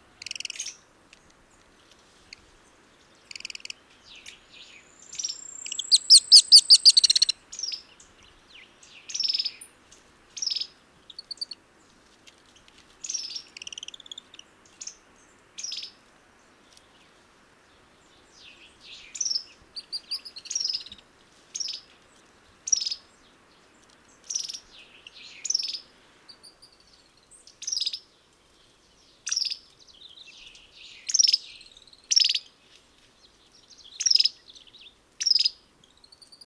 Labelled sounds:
Bolivian Spinetail (Cranioleuca henricae)